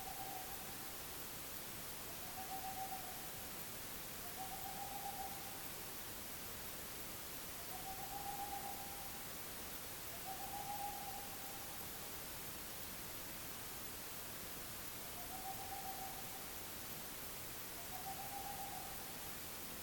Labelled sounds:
Boreal Owl (Aegolius funereus)